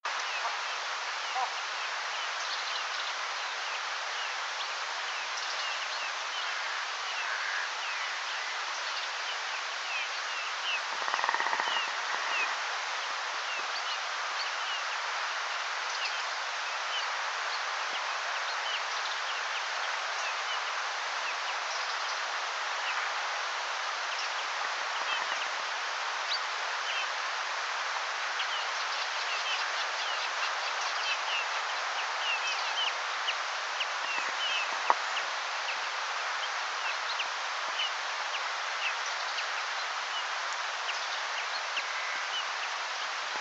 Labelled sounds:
Eurasian Bullfinch (Pyrrhula pyrrhula)
- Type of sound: call
- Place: Gedser, Kroghage, Denmark
- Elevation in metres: 3
- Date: 2017-11-05 07:34
- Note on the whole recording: A flock on migration - bull finches are apparent either more sensitive to wind or they just 'love' to take an age flying around and about pretty high up when migrating. Some mic handling interferences. Filtering option both 'low and high pass' used in Audacity. In addition, a volume increase applied